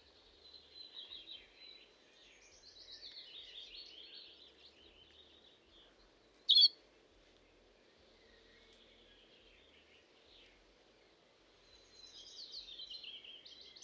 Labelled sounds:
European Pied Flycatcher (Ficedula hypoleuca)
- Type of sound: song